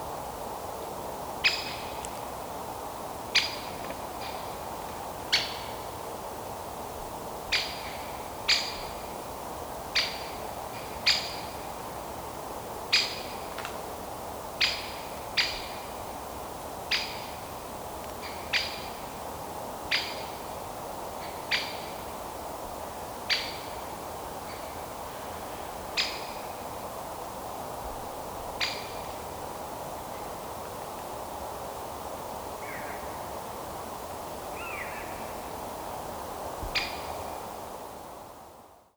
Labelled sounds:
Great Spotted Woodpecker (Dendrocopos major)
- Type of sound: call